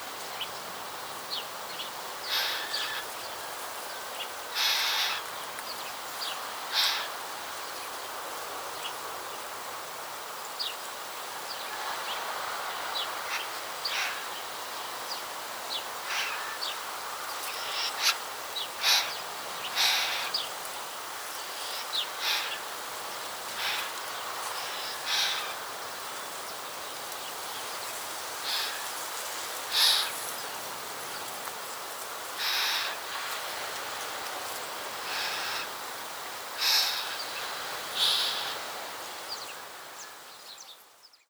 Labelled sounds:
Common Snipe (Gallinago gallinago)
- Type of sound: call